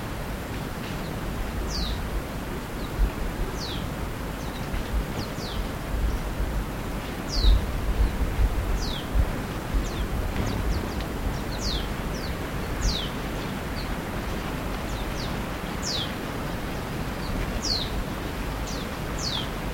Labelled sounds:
Ambon White-eye (Zosterops kuehni)
- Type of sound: call